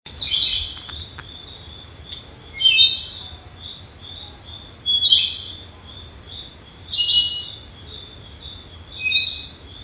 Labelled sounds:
Andean Solitaire (Myadestes ralloides)
- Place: Avistamiento de aves Doña Dora - km 55, Dagua, Valle del Cauca, Colombia
- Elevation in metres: 1300
- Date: 2023-04-05 09:00
- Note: the recordin was edited